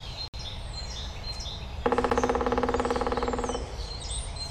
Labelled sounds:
Black Woodpecker (Dryocopus martius)
- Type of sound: drumming
- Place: Teupitz-Köriser Seengebiet (near Königs Wusterhausen), Brandenburg, Germany
- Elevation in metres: 60
- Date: 2014-03-29 06:05